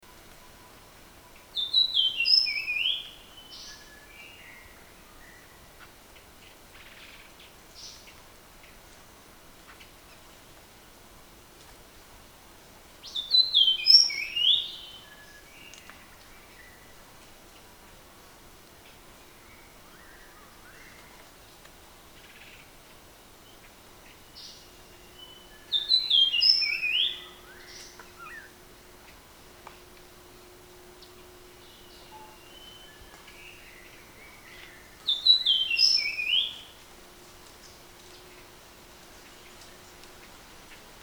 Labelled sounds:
Mountain Fulvetta (Alcippe peracensis)
- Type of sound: song
- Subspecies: peracensis
- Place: Bukit Fraser, border of Pahang and Selangor, Malaysia
- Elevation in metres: 1300
- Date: 2009-11-26 08:40
- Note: not seen but comparison with sonograms of known birds seems to confirm ID. ID 95%